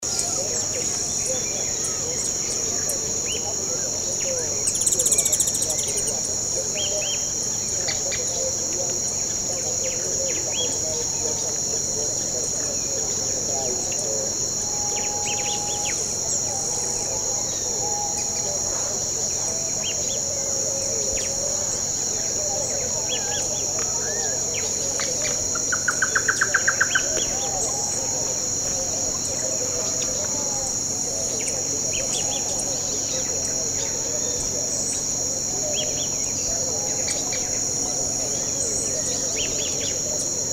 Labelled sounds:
Green-tailed Goldenthroat (Polytmus theresiae)
- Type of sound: song
- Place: San Lorenzo, Loreto, Peru
- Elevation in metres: 160
- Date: 2013-06-17 07:00